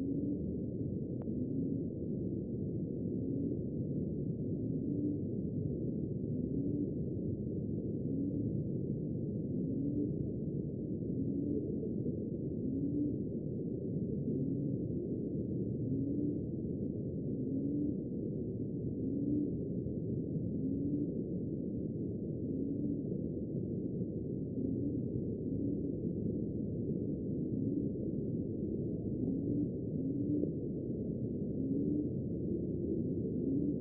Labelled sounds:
Lemon Dove (Columba larvata)
- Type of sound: call